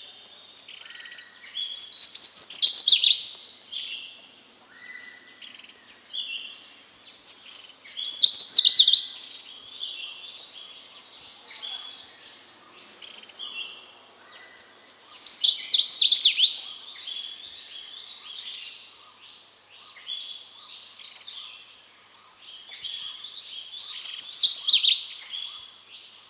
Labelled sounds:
Slaty-bellied Tesia (Tesia olivea)